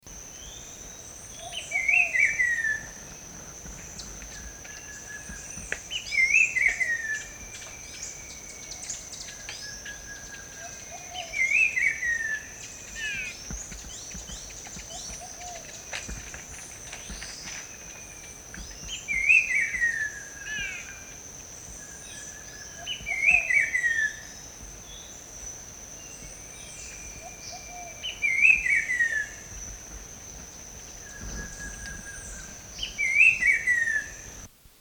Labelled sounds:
Slate-colored Grosbeak (Saltator grossus)
- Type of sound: song
- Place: Valle del Cauca; Alto Anchicaya, Colombia
- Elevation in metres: 600
- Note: Previously published on AVoCet as AV9210. Certainty: 100%. ID determined by: not specifically indicated; recordist normally sees birds recorded and indicates if any question; matches XC cuts. GPS: estimate from Google Earth